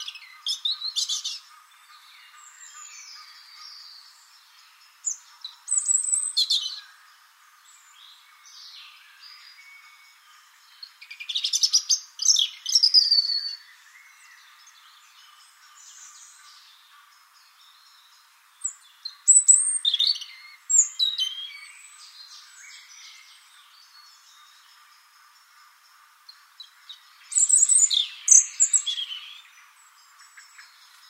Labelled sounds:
European Robin (Erithacus rubecula)
- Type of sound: song